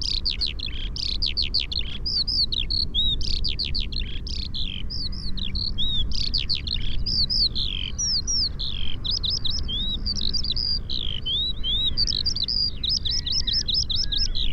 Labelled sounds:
Eurasian Skylark (Alauda arvensis)